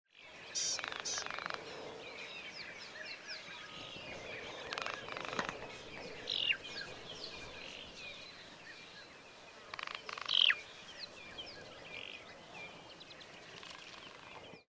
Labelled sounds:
Flappet Lark (Mirafra rufocinnamomea)
- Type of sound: wing sound
- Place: Mkhuze Game Reserve, Kwazulu-Natal, South Africa
- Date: 2014-11-05 09:00